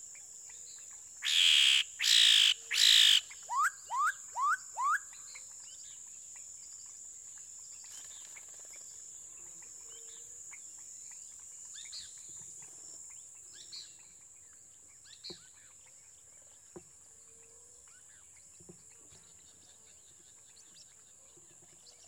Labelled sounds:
Black-capped Donacobius (Donacobius atricapilla)